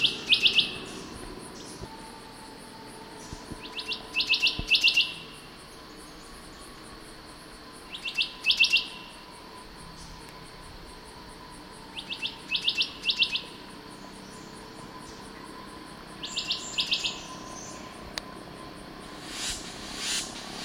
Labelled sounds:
Rufous-naped Bellbird (Aleadryas rufinucha)
- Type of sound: song
- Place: Arfak Mountains, Vogelkop, Papua, Indonesia
- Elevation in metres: 1400
- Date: 2018-08-30 11:00